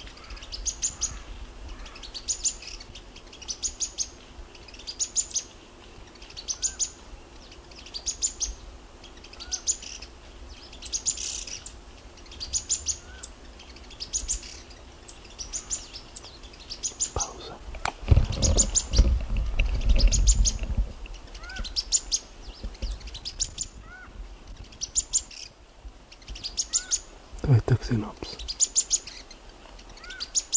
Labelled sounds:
Streaked Xenops (Xenops rutilans)